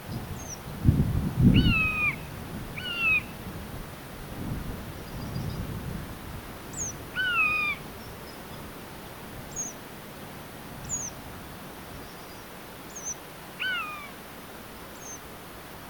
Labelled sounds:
Red-throated Pipit (Anthus cervinus)
- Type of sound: call, flight call
- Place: Gmina Maszewo (near Przemocze), Goleniów County, West Pomeranian Voivodeship, Poland
- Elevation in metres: 40
- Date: 2023-09-27 11:30